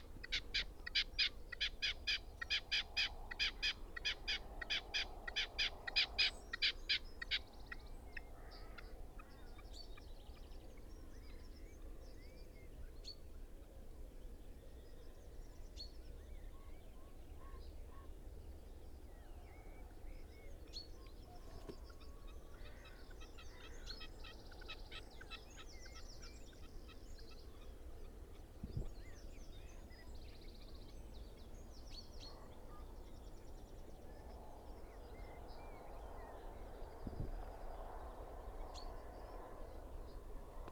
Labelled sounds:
Red-legged Partridge (Alectoris rufa)
- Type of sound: call
- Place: Ryedale District, (near Helperthorpe), North Yorkshire, England, United Kingdom
- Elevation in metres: 80
- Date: 2021-04-23 07:03